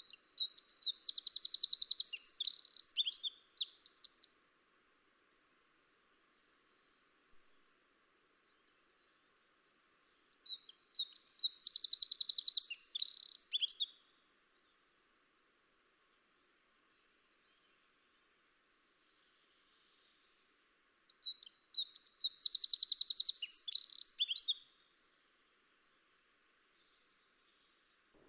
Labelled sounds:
Eurasian Wren (Troglodytes troglodytes)
- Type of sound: song